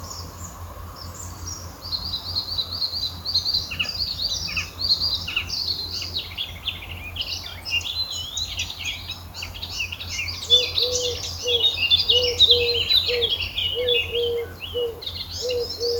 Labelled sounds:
Icterine Warbler (Hippolais icterina)
- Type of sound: song
- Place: Hagenbroek, Lier, Flanders, Belgium
- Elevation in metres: 10
- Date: 2022-05-06